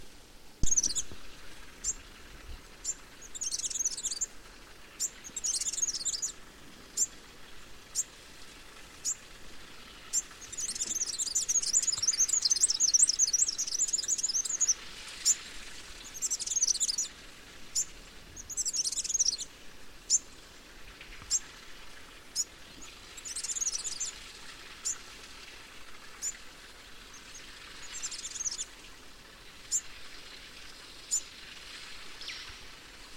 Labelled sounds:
Regal Sunbird (Cinnyris regius)
- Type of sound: song
- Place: Bufumbira (near Bwanjebe), Wilaya ya Kisoro, Mkoa wa Magharibi, Uganda
- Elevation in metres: 2500
- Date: 2005-11-20 14:00